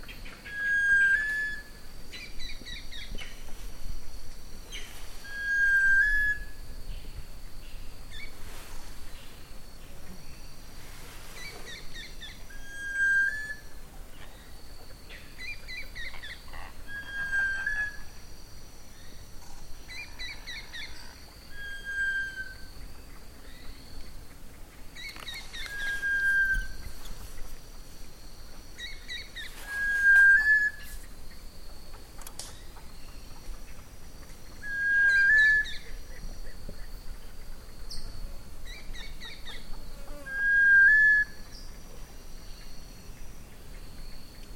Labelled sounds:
Sunbittern (Eurypyga helias)
- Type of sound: song
- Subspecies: helias
- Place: Pantanal Wildlife Center, MT, Brazil
- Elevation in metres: 110
- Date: 2017-07-22 09:15
- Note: Pixaim river